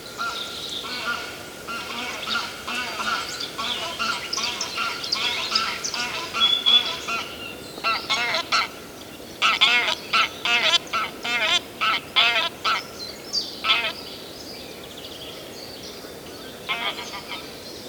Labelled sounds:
Greylag Goose (Anser anser)
- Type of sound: flight call
- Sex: female, male
- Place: Ostvorpommern (near Ziethen), Mecklenburg-Vorpommern, Germany
- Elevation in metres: 0
- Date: 2021-04-17 14:35
- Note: Birds were flying over an alder forest close to the river Peene; @ 8s the mic was pointed to the geese; Tascam DR-100 MKiii + 40cm parabolic mic; wav: 48 kHz 24bit; 18s; mp3: 320kbps; no filters were used, 18s